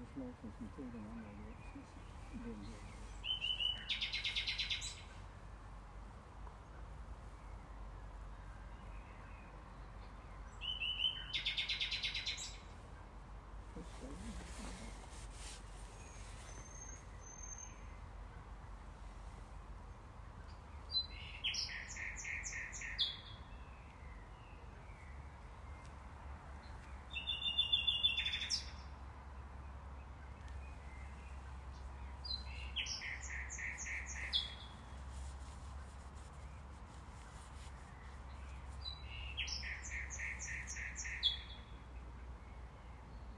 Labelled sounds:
Common Nightingale (Luscinia megarhynchos)
- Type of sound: song